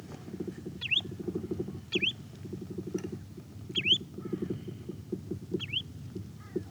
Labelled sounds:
Spotted Redshank (Tringa erythropus)
- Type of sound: flight call
- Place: Roz-sur-Couesnon, Ille-et-Vilaine, Brittany, France
- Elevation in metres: 10
- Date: 2024-01-13 10:51